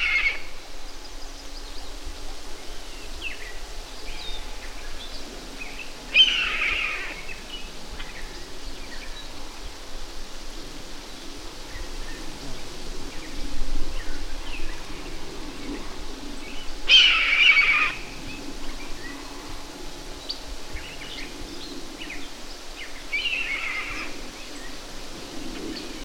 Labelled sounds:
Red-tailed Hawk (Buteo jamaicensis)
- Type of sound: call